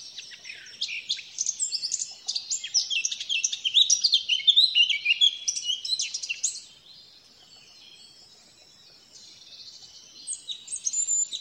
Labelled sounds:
Eurasian Blackcap (Sylvia atricapilla)